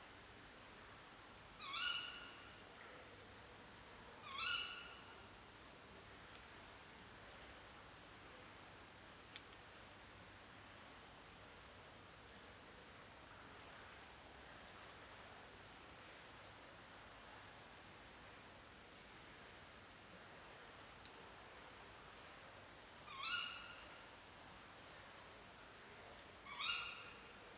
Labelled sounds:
Tawny Owl (Strix aluco)